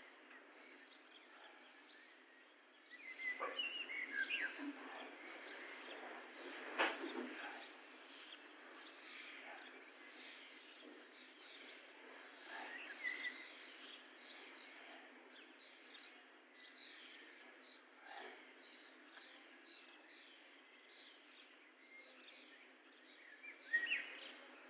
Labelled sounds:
Common Blackbird (Turdus merula)
- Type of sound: song